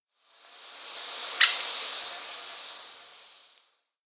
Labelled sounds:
Crimson-breasted Woodpecker (Dryobates cathpharius)
- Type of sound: call
- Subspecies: tenebrosus
- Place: Doi Lang West Slope, Doi Pha Hom Pok National Park, Fang, Chiang Mai, Thailand
- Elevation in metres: 1700
- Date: 2019-02-23 13:02